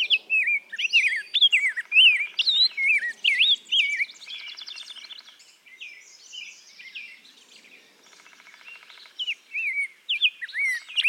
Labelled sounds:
Rose-breasted Grosbeak (Pheucticus ludovicianus)
- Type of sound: song